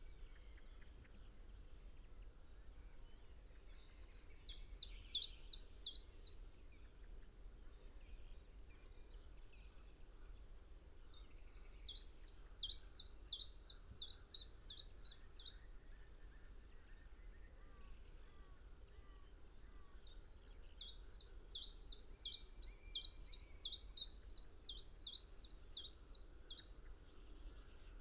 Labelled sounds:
Common Chiffchaff (Phylloscopus collybita)
- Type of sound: song